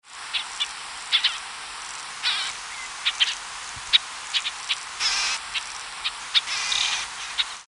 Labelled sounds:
Saffron-cowled Blackbird (Xanthopsar flavus)
- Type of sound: call
- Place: Estancia Los Quirquinchos, Entre Rios, Argentina
- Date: 2000-12-28